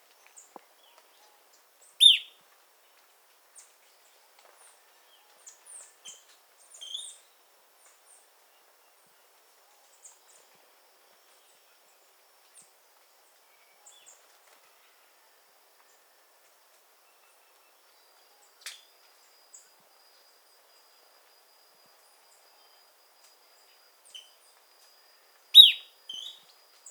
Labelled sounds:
Pale-edged Flycatcher (Myiarchus cephalotes)
- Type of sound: call
- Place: RNA Arrierito Anqioqueño, Anorí, Antioquia, Colombia
- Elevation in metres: 1600
- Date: 2020-03-10 13:00